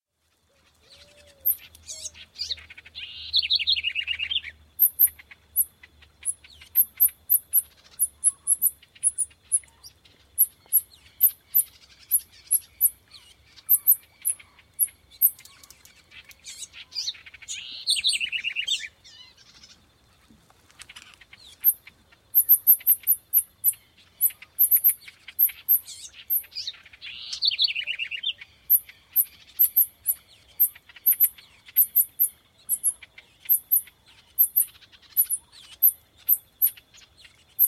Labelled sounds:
House Wren (Troglodytes aedon)
- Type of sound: call, song
- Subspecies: musculus
- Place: Eldorado, Mato Grosso do Sul state, Brazil
- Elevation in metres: 340
- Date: 2012-07-13 08:19